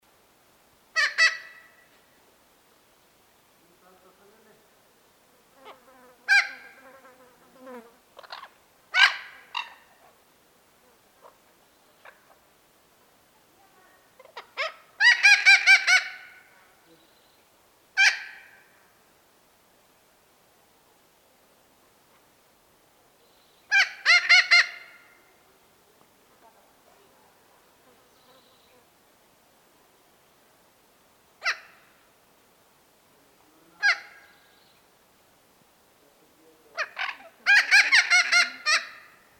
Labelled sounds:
Thick-billed Parrot (Rhynchopsitta pachyrhyncha)
- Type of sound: call
- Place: Sra. Madre Occidental near Madera, Chihuahua, Mexico
- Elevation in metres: 2350
- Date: 2011-06-25 12:24
- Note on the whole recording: Loud calls coming from a bird perched above in the top of an aspen. Softer croaking calls from a bird in nest cavity